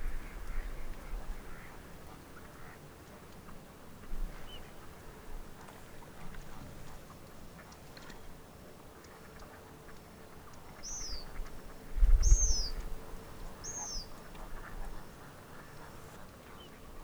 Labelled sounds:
Western Marsh Harrier (Circus aeruginosus)
- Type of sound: call
- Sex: female
- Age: adult, nestling
- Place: Reserva Natural de Riet Vell, Ebro Delta, Catalunya, Spain
- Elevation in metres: 0
- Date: 2023-01-26 12:00